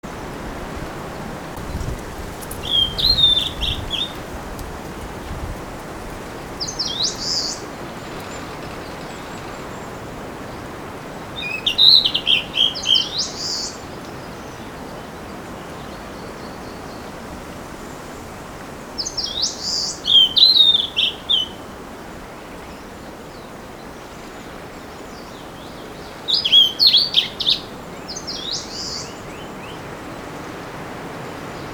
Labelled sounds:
Blue-and-white Flycatcher (Cyanoptila cyanomelana)
- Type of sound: song
- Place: Mikhaylovskiy rayon, Primorskiy kray, Russian Federation
- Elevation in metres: 260
- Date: 2016-05-13 07:00